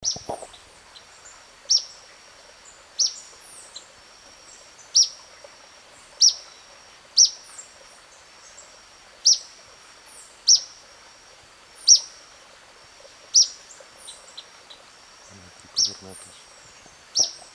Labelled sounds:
Ornate Flycatcher (Myiotriccus ornatus)
- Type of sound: call
- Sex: male
- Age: adult
- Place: El Carmen de Atrato, Chocó, Colombia
- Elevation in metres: 1800
- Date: 2008-06-19 15:30